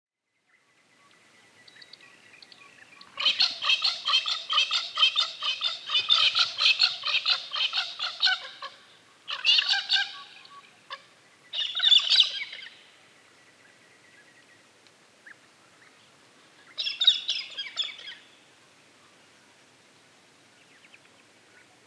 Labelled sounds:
Galah (Eolophus roseicapilla)
- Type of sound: call
- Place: Sturt NP, Olive Downs area, New South Wales, Australia
- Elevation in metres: 190
- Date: 2020-08-27 07:00